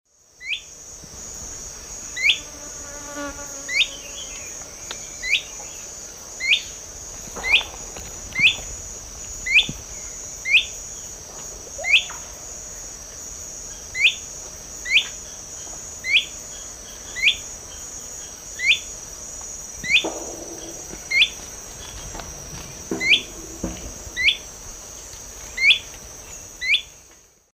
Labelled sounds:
Slender-footed Tyrannulet (Zimmerius gracilipes)
- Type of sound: call
- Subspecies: gracilipes
- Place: Loreto: between Iquitos and mouth of Río Napo, Peru
- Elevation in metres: 100